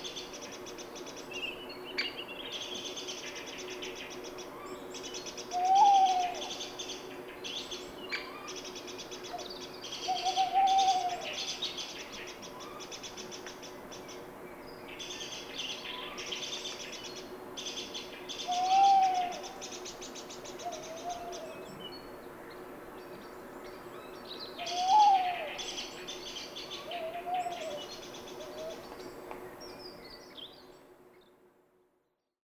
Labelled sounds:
Tawny Owl (Strix aluco)
- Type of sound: call